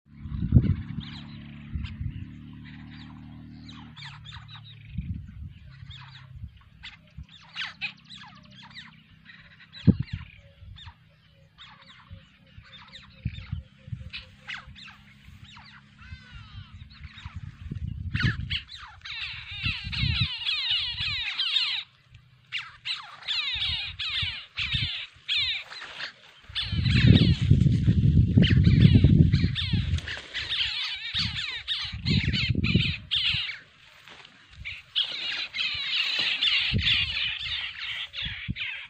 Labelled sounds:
Northern Pied Babbler (Turdoides hypoleuca)
- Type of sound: call
- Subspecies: hypoleuca
- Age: adult
- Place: Mandegee farm, oloitoktok, Kenya
- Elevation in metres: 1500
- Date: 2020-12-22 8:14
- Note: a family group calling